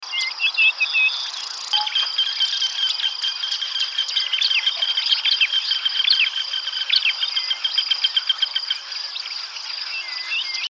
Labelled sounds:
Nubian Woodpecker (Campethera nubica)
- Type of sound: song
- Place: PDs Patch, W of Arusha, Arusha Region, Tanzania
- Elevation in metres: 1400
- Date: 2017-11-07 08:14